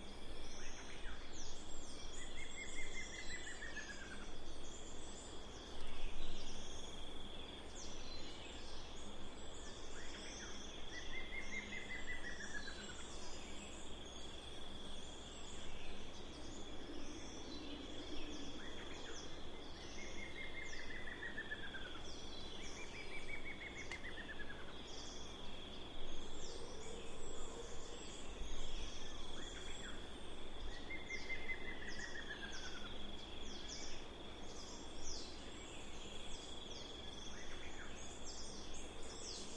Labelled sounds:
Plain Antvireo (Dysithamnus mentalis)
- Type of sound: song